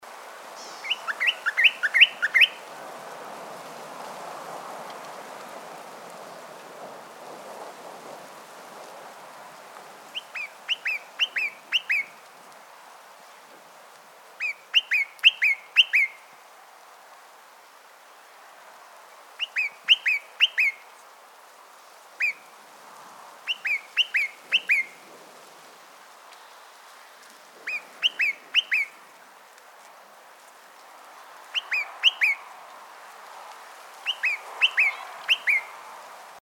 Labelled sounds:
Sclater's Wren (Campylorhynchus humilis)
- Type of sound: song?
- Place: About 9 mi W Tehuantepec, Oaxaca, Mexico
- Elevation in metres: 70
- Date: 2009-03-09 08:39